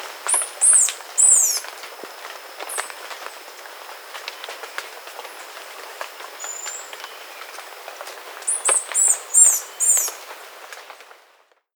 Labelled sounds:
Glistening-green Tanager (Chlorochrysa phoenicotis)
- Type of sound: song
- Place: Mashpi Road, Pichincha, Ecuador
- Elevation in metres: 1400
- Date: 2017-09-25 14:30